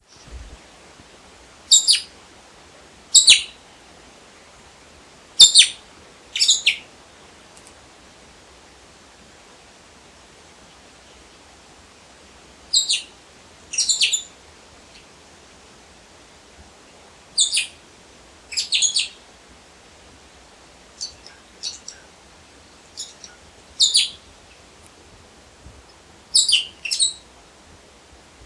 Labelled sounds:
Crescent Honeyeater (Phylidonyris pyrrhopterus)
- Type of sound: call
- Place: Cradle Mountain, Kentish Council, Tasmania, Australia
- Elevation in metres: 850
- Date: 2017-03-11 11:00